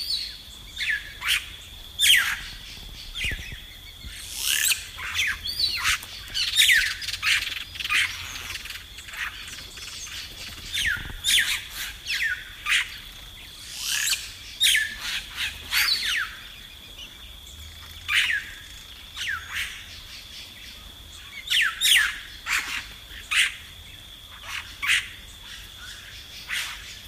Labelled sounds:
Red-rumped Cacique (Cacicus haemorrhous)
- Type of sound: call